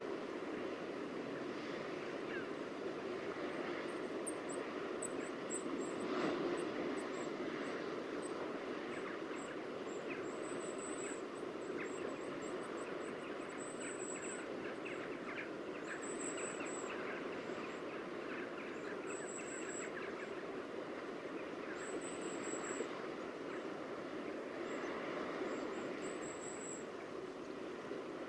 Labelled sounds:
Goldcrest (Regulus regulus)
- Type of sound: call
- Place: Landsort, Sweden
- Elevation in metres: 20
- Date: 2012-10-22
- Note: Calls from passage birds on batic island